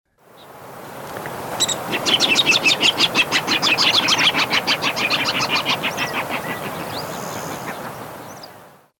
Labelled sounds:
Ecuadorian Rail (Rallus aequatorialis)
- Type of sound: call, song, calls
- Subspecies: aequatorialis
- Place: Cotopaxi: Hacienda Yanahurco, Ecuador
- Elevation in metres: 3600